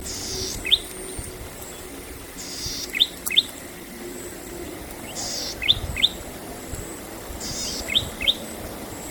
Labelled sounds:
Golden-headed Cisticola (Cisticola exilis)
- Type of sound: song
- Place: Lake Samsonvale, Australia
- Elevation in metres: 60
- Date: 2009-12-07 09:44